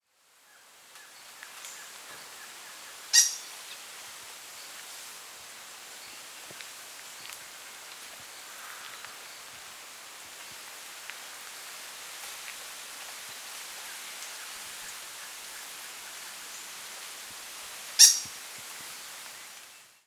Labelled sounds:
Little Cuckoo (Coccycua minuta)
- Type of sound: call
- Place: Route de Guatemala (Kourou), French Guiana
- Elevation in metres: 10
- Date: 2020-02-21 17:30